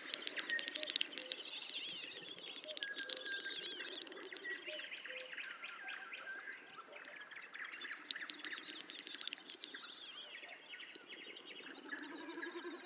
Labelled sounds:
Great Snipe (Gallinago media)
- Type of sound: song